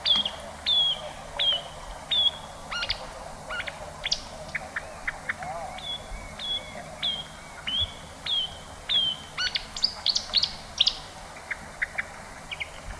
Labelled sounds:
Marsh Warbler (Acrocephalus palustris)
- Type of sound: song